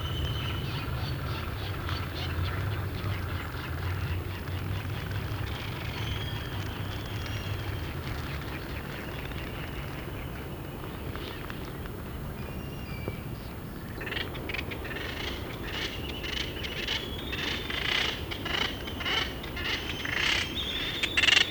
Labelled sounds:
Black Noddy (Anous minutus)
- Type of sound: call